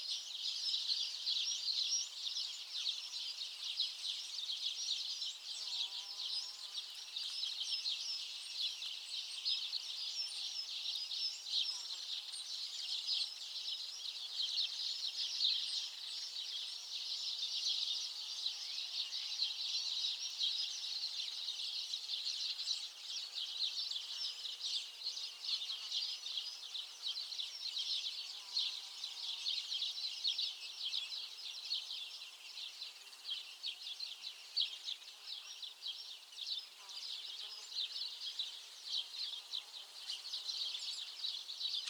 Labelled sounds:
Spanish Sparrow (Passer hispaniolensis)